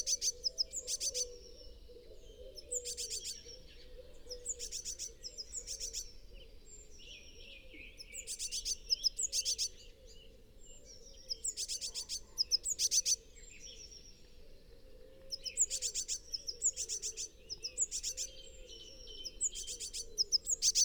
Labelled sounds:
Eurasian Blue Tit (Cyanistes caeruleus)
- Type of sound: call
- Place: Ryedale District (near Helperthorpe), North Yorkshire, England, United Kingdom
- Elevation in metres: 80
- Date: 2016-05-03 05:16